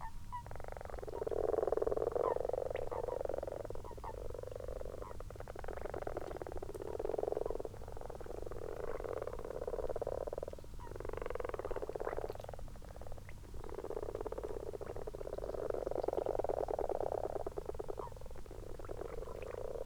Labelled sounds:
Common Frog (Rana temporaria)
- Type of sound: advertisement call